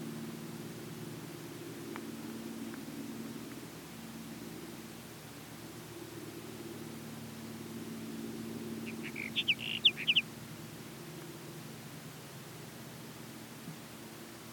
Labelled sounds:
Bell's Sparrow (Artemisiospiza belli)